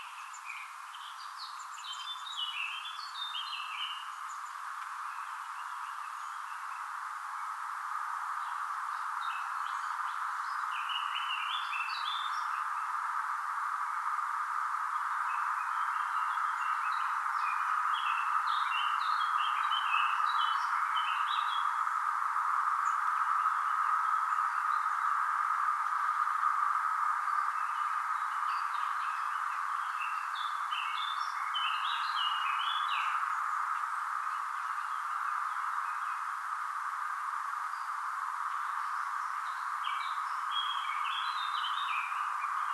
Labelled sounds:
Eurasian Blackcap (Sylvia atricapilla)
- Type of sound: song